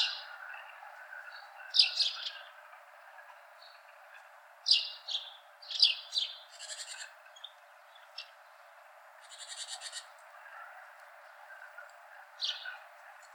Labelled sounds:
Eurasian Tree Sparrow (Passer montanus)
- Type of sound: song